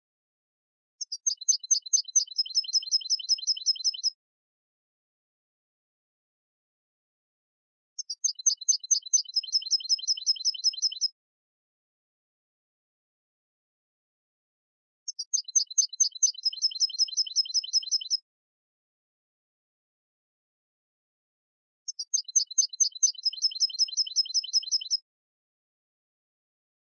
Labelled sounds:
European Goldfinch (Carduelis carduelis)
- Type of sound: song
- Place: Çekmeköy, İstanbul, Turkey
- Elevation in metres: 150
- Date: 2017-03-07 13:30